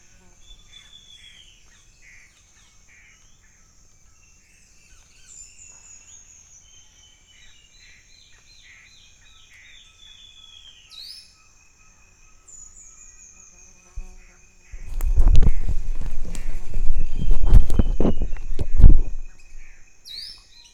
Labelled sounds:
Pink-throated Becard (Pachyramphus minor)
- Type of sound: song
- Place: CICRA, PE, Peru
- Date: 2007-12-08 06:17
- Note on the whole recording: track T1653. Habitat: Terra firme. Weather: Warm, overcast, windy. Perch height: 10m. Distance to observer: 12m. Id-ed by: Voice. Sex of main vocalizer: ?. Number vocalizing: 1